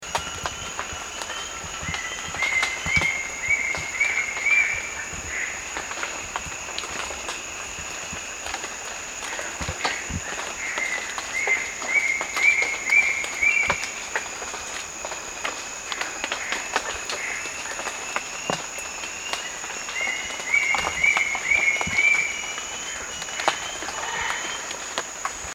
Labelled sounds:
Bright-rumped Attila (Attila spadiceus)
- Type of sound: song
- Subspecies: spadiceus
- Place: Rio Chandless - Parque Estadual Chandless, Manoel Urbano - Acre, Brazil
- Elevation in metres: 180
- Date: 2019-05-07 07:30